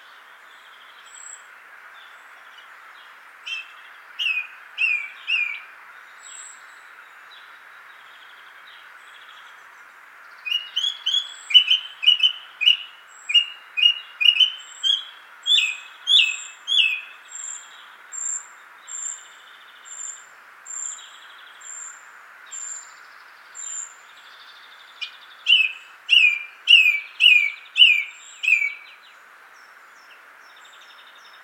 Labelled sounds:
Song Thrush (Turdus philomelos)